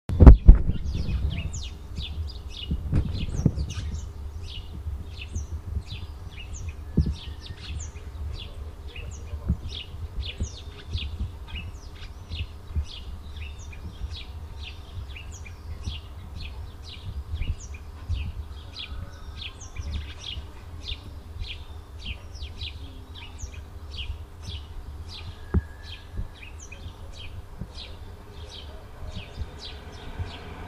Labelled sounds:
House Sparrow (Passer domesticus)
- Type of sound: call, song
- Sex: female, male
- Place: sevilla, andalucía, Spain
- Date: 2014-04-11
- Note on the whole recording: Near my window, urban noise. Songs and diferent calls in breeding time. Part 2. Diferentes momentos en que se oyen las voces de los gorriones que viven cerca de mi casa. La grabación se ha realizado simplemente sacando la mano por mi ventana con el aparato. De fondo bastante ruido urbano. Parte 2